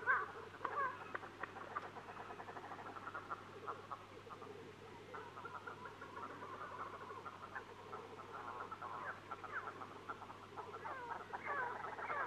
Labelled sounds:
Willow Ptarmigan (Lagopus lagopus)